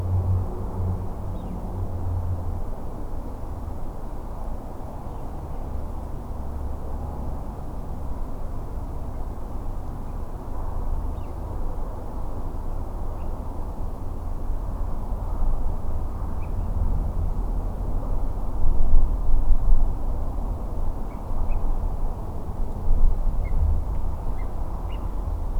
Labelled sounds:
Eurasian Wigeon (Mareca penelope)
- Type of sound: nocturnal flight call
- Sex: female, male
- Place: Great Britain (near Huddersfield), West Yorkshire, England, United Kingdom
- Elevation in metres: 150
- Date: 2021-03-18 20:00